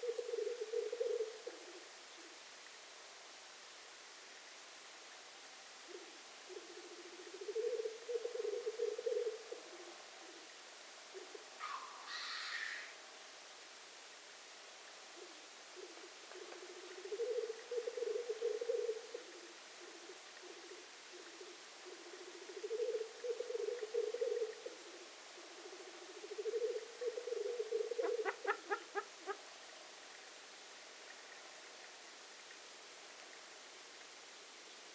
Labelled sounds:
Black Grouse (Lyrurus tetrix)